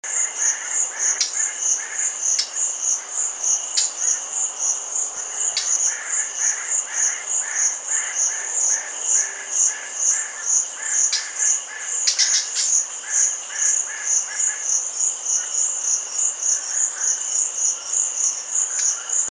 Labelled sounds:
Olive Sunbird (Cyanomitra olivacea)
- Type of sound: call
- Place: Mokwazi Forest, nr Chibaka, Nkhata Bay, Northern Region, Malawi
- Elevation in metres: 600
- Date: 2015-12-03 08:49
- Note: ID not 100%